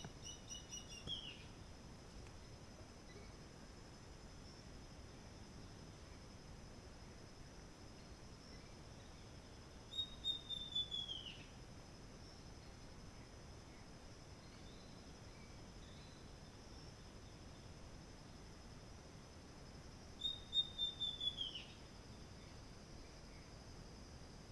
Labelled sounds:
Southern Chestnut-tailed Antbird (Sciaphylax hemimelaena)
- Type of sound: ? song